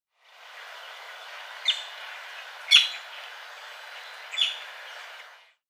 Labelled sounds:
Roseate Tern (Sterna dougallii)
- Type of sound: flight call
- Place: Marathon, Monroe, Florida, United States
- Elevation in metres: 0
- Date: 2013-06-13 11:55
- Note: bird flying between building